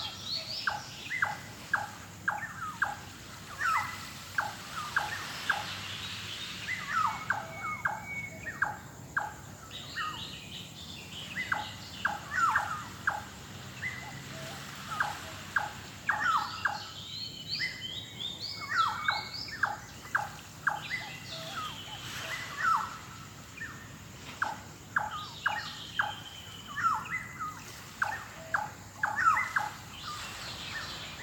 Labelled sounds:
Large-tailed Nightjar (Caprimulgus macrurus)
- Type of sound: call